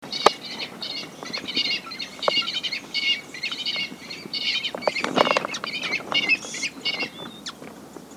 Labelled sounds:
Orange River Francolin (Scleroptila gutturalis)
- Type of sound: song
- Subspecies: levalliantoides
- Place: Benfontijn Gamereserve, Lejweleputswa, Free State, South Africa
- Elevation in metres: 1200
- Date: 2013-02-11 05:30